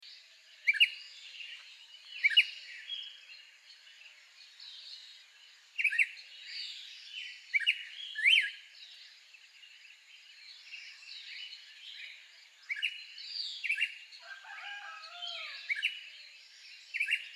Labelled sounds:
Yellow Grosbeak (Pheucticus chrysopeplus)
- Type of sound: song
- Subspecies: dilutus
- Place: Arroyo La Aduana, Álamos, Sonora, Mexico
- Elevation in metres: 500
- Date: 2019-07-23 05:09